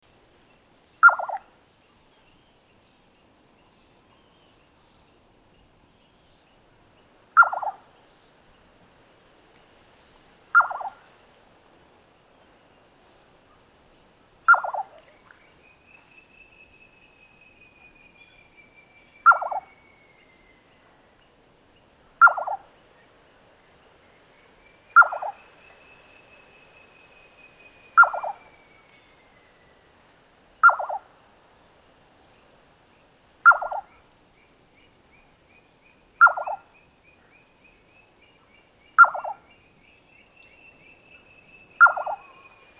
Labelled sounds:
Jerdon's Nightjar (Caprimulgus atripennis)
- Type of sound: song
- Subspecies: aequabilis
- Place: Bundala National Park, Sri Lanka
- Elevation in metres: 10
- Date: 2014-04-03 19:00